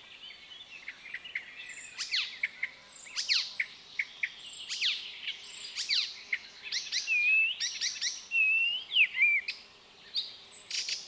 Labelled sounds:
Icterine Warbler (Hippolais icterina)
- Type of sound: song